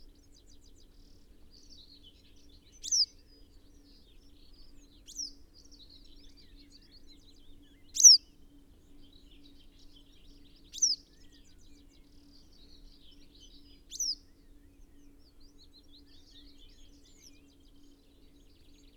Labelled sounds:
Western Yellow Wagtail (Motacilla flava)
- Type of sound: call, flight call
- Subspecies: flavissima
- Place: Ryedale District, (near Helperthorpe), North Yorkshire, England, United Kingdom
- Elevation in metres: 80
- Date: 2019-05-06 06:35